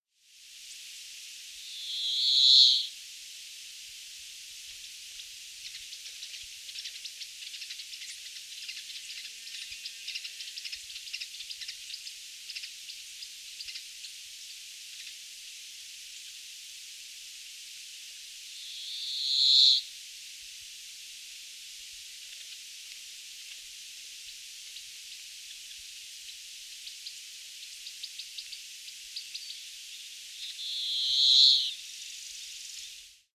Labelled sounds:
Plumbeous Sierra Finch (Geospizopsis unicolor)
- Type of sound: song
- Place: Bosque Unchog, Huánuco, Peru
- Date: 2008-07-29 08:00
- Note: ID certainty 100%. (Archiv. tape 533 side A track 113 seq. A)